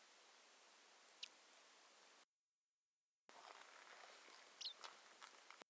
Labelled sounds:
Berthelot's Pipit (Anthus berthelotii)
- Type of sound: call
- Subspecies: berthelotii
- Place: Isla de la Palma (near El Paso), Santa Cruz de Tenerife, Canary Islands, Spain
- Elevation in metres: 1300
- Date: 2013-02-20 18:30